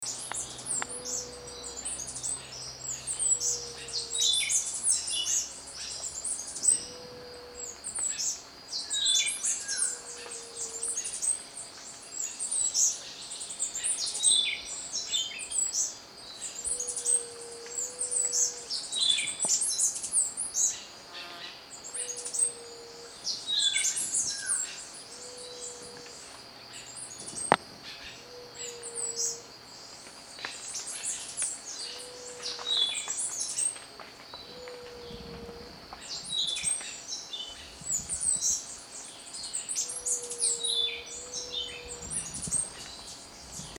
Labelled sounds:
Grey-chested Dove (Leptotila cassinii)
- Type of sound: call
- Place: Wilson Botanical Garden, Las Cruces, Puntaneras, Costa Rica
- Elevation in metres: 1200
- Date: 2019-07-26 07:00